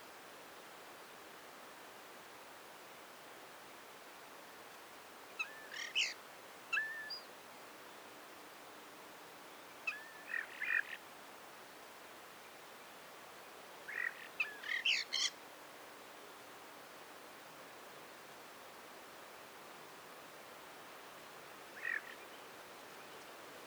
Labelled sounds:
Common Starling (Sturnus vulgaris)
- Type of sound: song